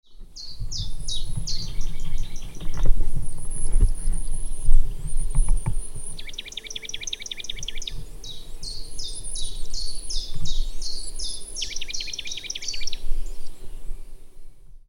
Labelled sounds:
Marsh Tit (Poecile palustris)
- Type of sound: courtship song, song
- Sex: male
- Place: Silkeborg, Silkeborg Municipality, Central Denmark Region, Denmark
- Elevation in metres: 60
- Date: 2009-04-09 08:30
- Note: The weak "rolling" courtship song that is also heard from other tit-species' repertoire when in close contact with the female